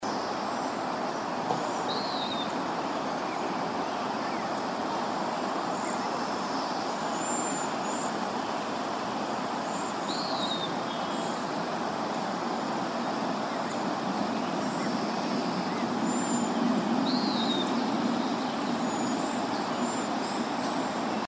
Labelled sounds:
Western Wood Pewee (Contopus sordidulus)
- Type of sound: song
- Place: DuPont, Thurston County, Washington, United States
- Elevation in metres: 0
- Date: 2018-06-03 12:00